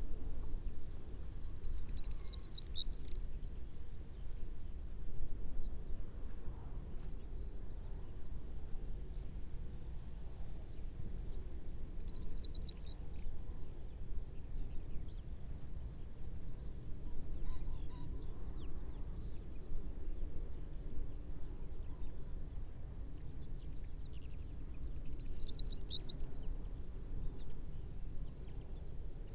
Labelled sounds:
Corn Bunting (Emberiza calandra)
- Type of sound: song